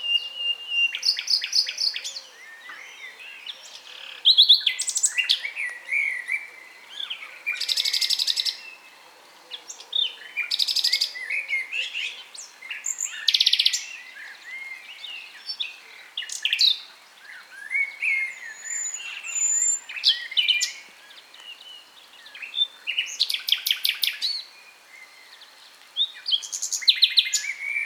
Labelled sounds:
Common Nightingale (Luscinia megarhynchos)
- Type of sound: song